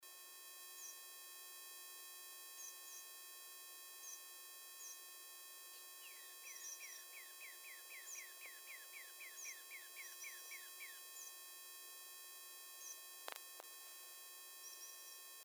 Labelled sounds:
Red Avadavat (Amandava amandava)
- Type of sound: call
- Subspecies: flavidiventris
- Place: Myanmar near Bagan on Irrawaddy River floodplain, Myanmar
- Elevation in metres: 60
- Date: 2014-12-02 08:42